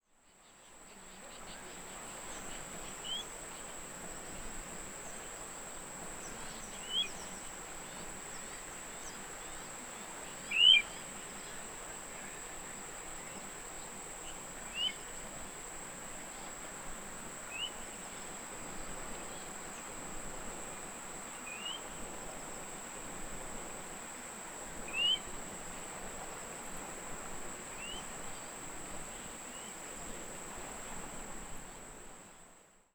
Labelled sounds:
Pacific Golden Plover (Pluvialis fulva)
- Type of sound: call, flight call
- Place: Jiuduansha Wetland National Nature Reserve, Shanghai, China
- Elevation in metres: 0
- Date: 2023-09-07 18:09